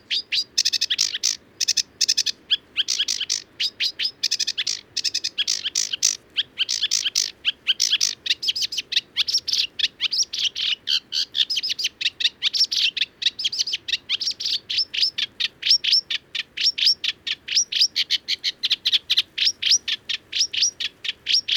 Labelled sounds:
Eurasian Reed Warbler (Acrocephalus scirpaceus)
- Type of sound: song